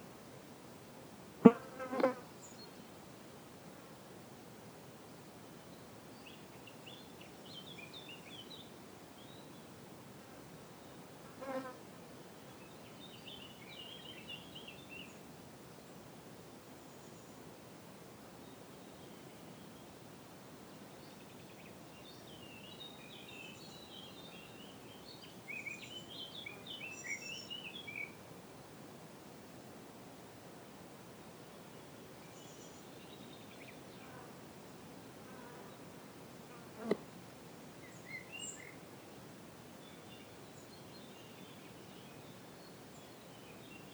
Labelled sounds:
Great Tit (Parus major)
- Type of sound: begging call